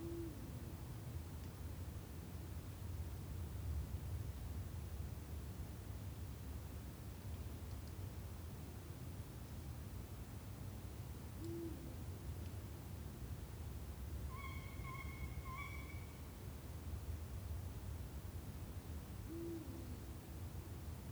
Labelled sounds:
Tawny Owl (Strix aluco)
- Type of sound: alarm call